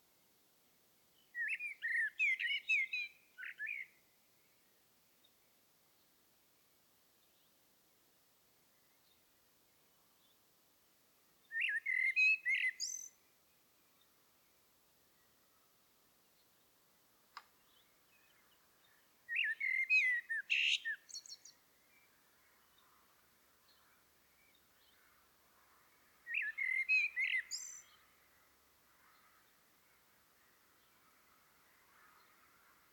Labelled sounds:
Common Blackbird (Turdus merula)
- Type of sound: song